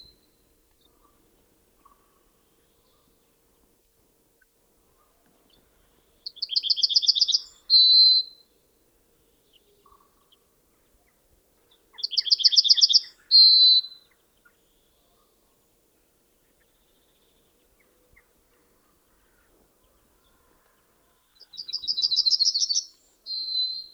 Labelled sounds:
Yellowhammer (Emberiza citrinella)
- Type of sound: song